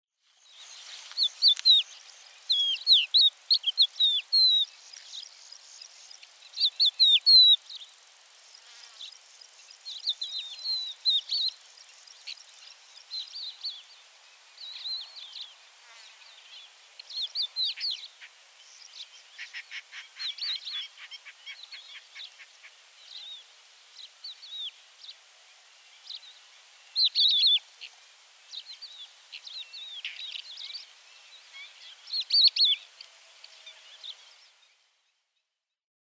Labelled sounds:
Crested Lark (Galerida cristata)
- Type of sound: song
- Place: Rubish dump Quriyat, Oman
- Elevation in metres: 50
- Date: 2012-12-18 08:50